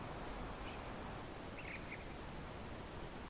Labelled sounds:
Great Spotted Woodpecker (Dendrocopos major)
- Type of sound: alarm call, begging call, call
- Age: adult, juvenile
- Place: Great Britain (near Wallington), Greater London, England, United Kingdom
- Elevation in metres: 80
- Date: 2020-05-16 02:20
- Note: Recorded using Tascam DR-05x recorder and Depusheng shotgun mic. From south London, suburban garden. May have been either a nocturnal begging call from a nest around 30 metres away, or a contact call between adults